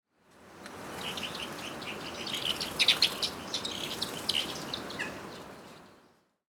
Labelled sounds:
Alpine Accentor (Prunella collaris)
- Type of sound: flight call
- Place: Cordes-sur-Ciel, Tarn, Occitanie, France
- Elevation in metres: 280
- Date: 2023-03-14 11:55